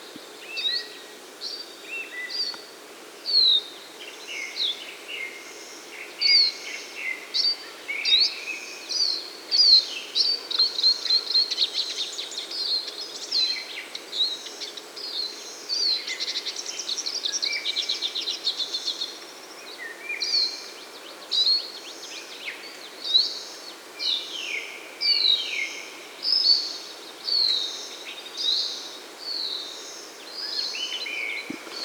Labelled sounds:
Eurasian Siskin (Spinus spinus)
- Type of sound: call, song
- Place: Road to Teplie Ozera, Irkutsk Oblast, Russian Federation
- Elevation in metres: 480
- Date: 2019-06-20 05:00